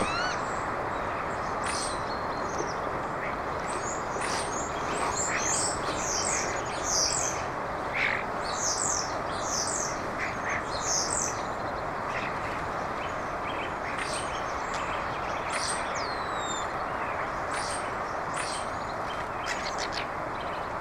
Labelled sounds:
Common Starling (Sturnus vulgaris)
- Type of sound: song
- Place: Mörkö, Södermanland, Sweden
- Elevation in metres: 0
- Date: 2016-03-27 08:00
- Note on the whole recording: Mimicking ambulance/car alarm 00:49.367, 10:54.092, 15:43.406 screaming girl/child 09:02.235, 11:22.258, 11:32.485, 15:42.231, Barn Swallow (Hirundo rustica) 05:49.925, Black woodpecker (Dryocopus martius) 01:14.045, 03:35.893, 05:53.331, 07:07.702, 08:26.931, 09:36.046, 10:14.004, Buzzard (Buteo buteo) 09:36.336, Reed Bunting (Emberiza schoeniclus) 09:43.697, Coot (Fulica atra) 04:41.567, 09:25.994, Dunnock (Prunella modularis) 09:44.297, Greenfinch (Carduelis chloris) 03:42.090, 06:00.989, 10:15.494, Fieldfare (Turdus pilaris) 05:46.659, Golden plover (Pluvialis apricaria) 01:10.709, 03:30.691, 04:05.284, 05:02.278, 05:49.317, 06:31.084, 07:57.496, 08:22.785, 09:39.822, Green sandpiper (Tringa ochropus) 04:22.633, 05:15.605, 05:37.153, 09:07.439, 11:40.768, Heron (Ardea cinerea) 06:03.348, Herring Gull (Larus argentatus) 04:09.201, 05:13.026, 09:03.378, Mallard (Anas platyrhynchos) 04:27.457, 05:20.772, Ringed plover (Charadrius hiaticula) 05:08.933, 09:44.840, Tawny owl (Strix aluco) 00:34.716, 03:34.300, 03:35.470, 11:36.194, Water rail (Rallus aquaticus) 10:23.976, Jackdaw (Corvus monedula) 04:23.522, 05:17.066, 09:07.976, Wigeon (Anas penelope) 05:31.836. Recorded in the same location (±10m) as XC310358 and XC308955. An unrelated recording possibly also demonstrating mimicry of the fear shriek of a human child is XC213464. SNR <23dB